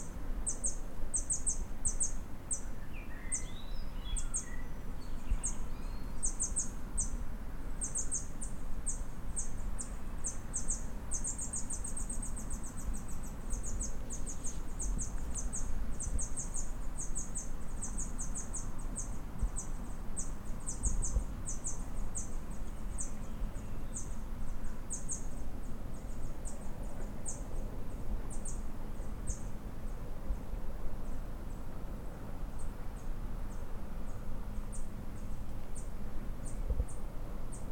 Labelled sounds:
Goldcrest (Regulus regulus)
- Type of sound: call